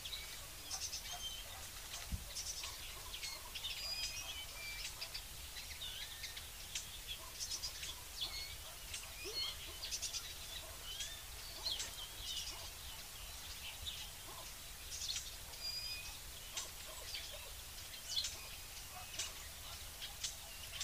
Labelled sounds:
Common Linnet (Linaria cannabina)